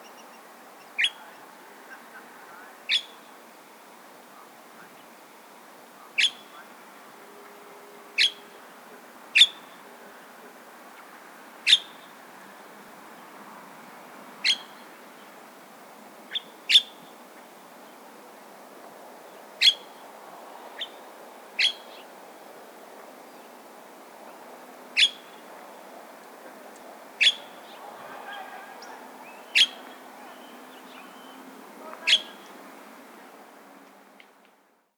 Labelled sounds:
California Thrasher (Toxostoma redivivum)